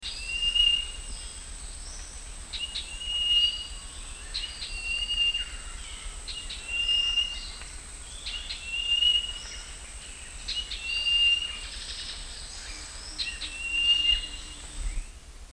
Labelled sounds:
Tawny-crowned Greenlet (Tunchiornis ochraceiceps)
- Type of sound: song
- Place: Cristalino Jungle Lodge, MT, Brazil
- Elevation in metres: 240
- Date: 2004-04-29
- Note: Previously published on AVoCet as AV10065. Certainty: 100%. ID determined by: not specifically indicated; recordist normally sees birds recorded and indicates if any question; similar to some XC cuts. Response to playback. GPS: Google Earth